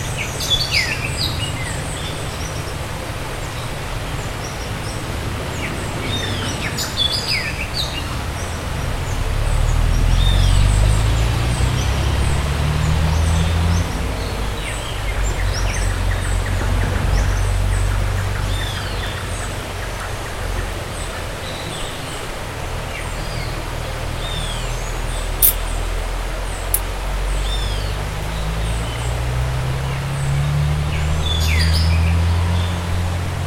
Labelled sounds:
Olivaceous Saltator (Saltator olivascens)
- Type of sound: song